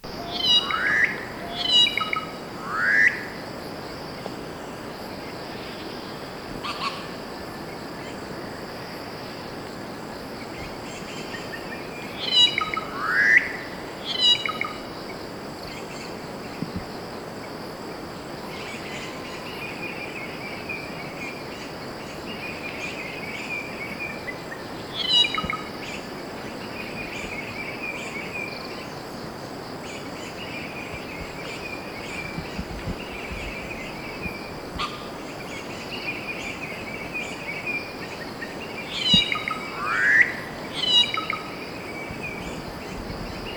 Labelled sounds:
Spangled Drongo (Dicrurus bracteatus)
- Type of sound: call
- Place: Kali Batu Putih, Halmahera, Indonesia
- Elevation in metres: 90
- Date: 1997-08-01